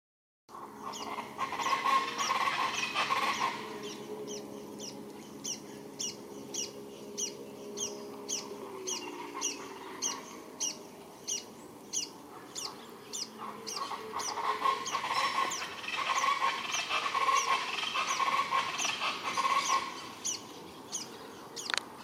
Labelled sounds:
Mexican Hermit (Phaethornis mexicanus)
- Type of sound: call
- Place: Yelapa, Cabo Corrientes, Jalisco, Mexico
- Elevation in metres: 70
- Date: 2021-04-27 09:30